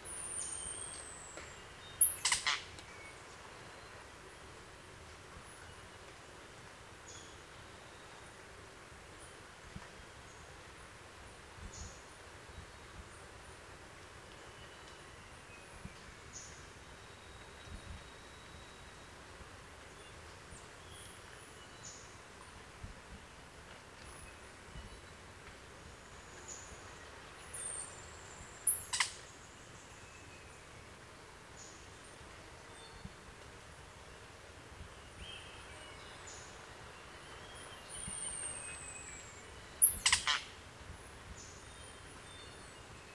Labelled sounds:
Golden-winged Manakin (Masius chrysopterus)
- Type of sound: lekking